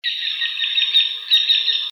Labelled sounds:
Green Jay (Cyanocorax luxuosus)
- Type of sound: call
- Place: La Estanzuela, Parque Nacional Cumbres de Monterrey, Nuevo León, Mexico
- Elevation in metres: 700
- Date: 2007-07-14 09:30